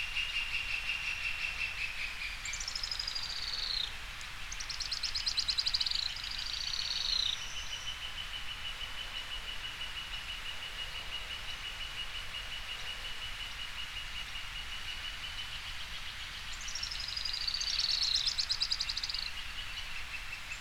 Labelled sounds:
Planalto Woodcreeper (Dendrocolaptes platyrostris)